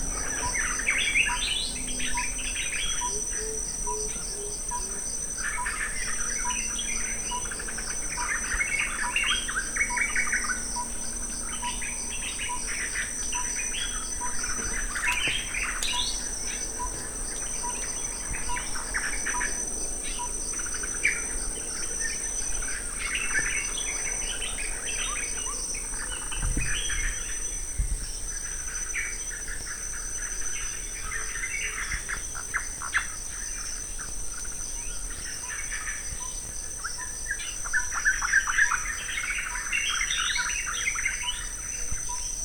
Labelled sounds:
Western Nicator (Nicator chloris)
- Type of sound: song